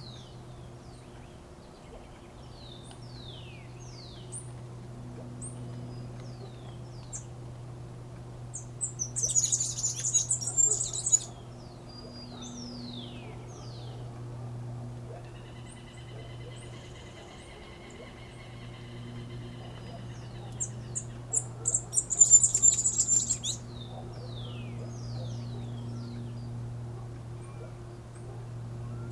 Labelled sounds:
Masked Flowerpiercer (Diglossa cyanea)
- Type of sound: song